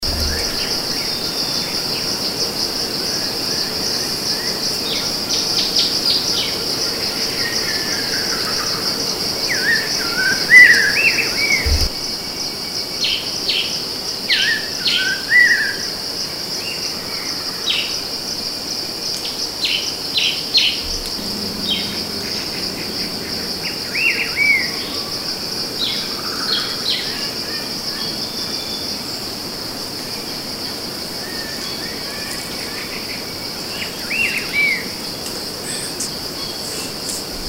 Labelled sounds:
Western Bearded Greenbul (Criniger barbatus)
- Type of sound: call, song
- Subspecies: barbatus
- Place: Bobiri Butterfly Reserve, Ghana
- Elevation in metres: 200
- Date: 2010-03-09